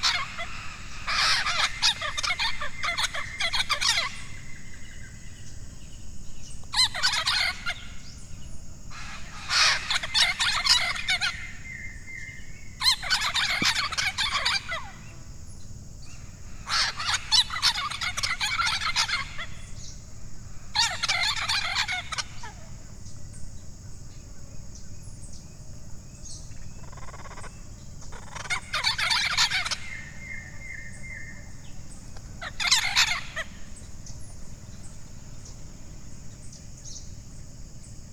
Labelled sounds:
Chestnut-fronted Macaw (Ara severus)
- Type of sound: call